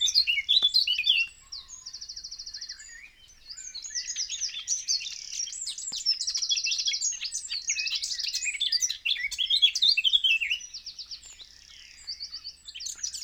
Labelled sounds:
Eurasian Blackcap (Sylvia atricapilla)
- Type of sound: song